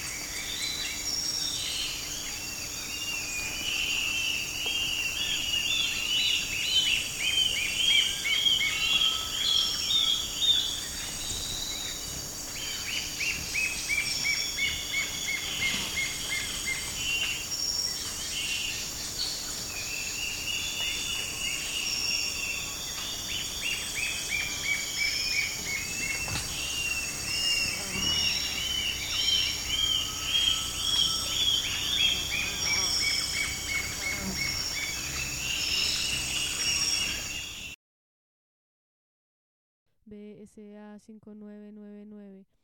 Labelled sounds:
White-flanked Antwren (Myrmotherula axillaris)